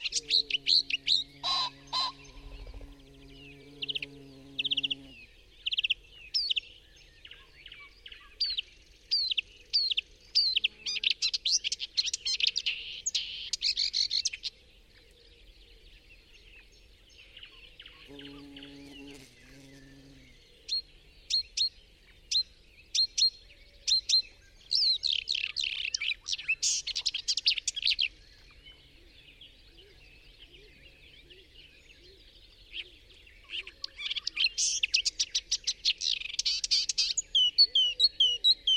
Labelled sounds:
Marsh Warbler (Acrocephalus palustris)
- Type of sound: song